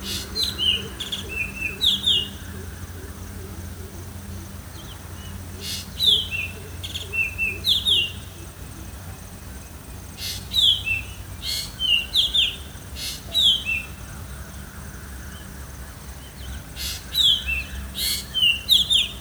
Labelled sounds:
Black Drongo (Dicrurus macrocercus)